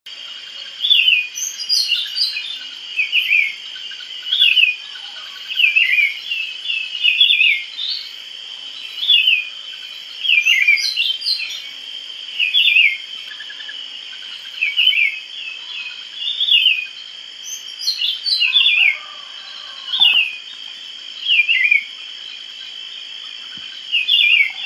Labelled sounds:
Buff-throated Saltator (Saltator maximus)
- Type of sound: song
- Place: Silvânia, Goiás, Floresta Nacional de Silvânia., Brazil
- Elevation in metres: 950
- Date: 2018-10-14 6:50